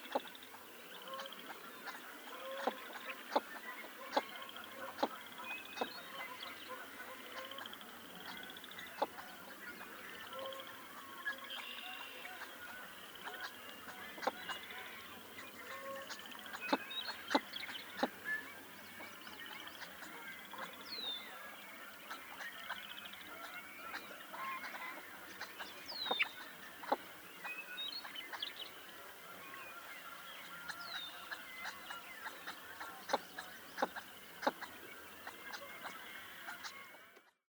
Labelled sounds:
Northern Shoveler (Spatula clypeata)
- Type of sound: call